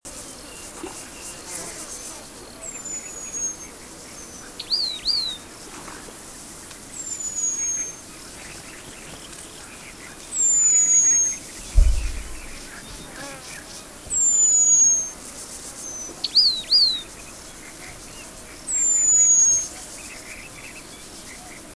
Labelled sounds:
Black-headed Penduline Tit (Remiz macronyx)
- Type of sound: song
- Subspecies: ssaposhnikowi
- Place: Topar lakes, Topar, Almaty Province, Kazakhstan
- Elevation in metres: 358
- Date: 2008-06-19